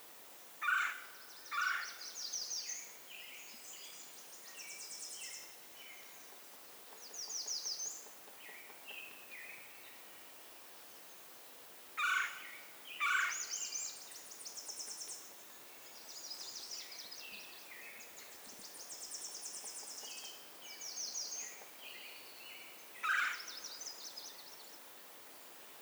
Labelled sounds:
Red-bellied Woodpecker (Melanerpes carolinus)
- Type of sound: call
- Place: Chatham-Kent (near Rondeau Park), Chatham-Kent, Ontario, Canada
- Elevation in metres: 180
- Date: 2023-05-21 09:00